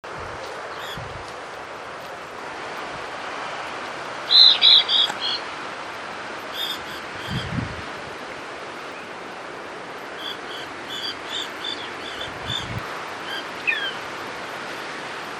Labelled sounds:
Noronha Elaenia (Elaenia ridleyana)
- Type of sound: song
- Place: Arquipelago de Fernando de Noronha, Pernambuco, Brazil
- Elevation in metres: 70
- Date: 2018-08-09 7:35